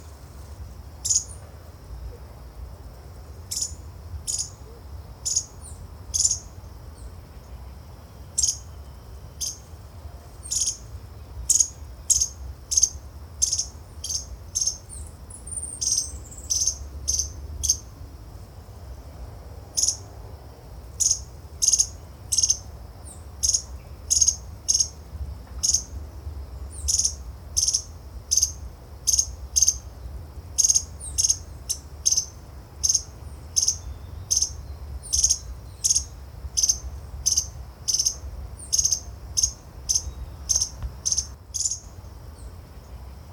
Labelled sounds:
Olive Spinetail (Cranioleuca obsoleta)
- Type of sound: call
- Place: Floresta Do Parque Do Imigrante (near Sapiranga), Sapiranga, Rio Grande do Sul, Brazil
- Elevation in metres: 50
- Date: 2019-08-16 16:56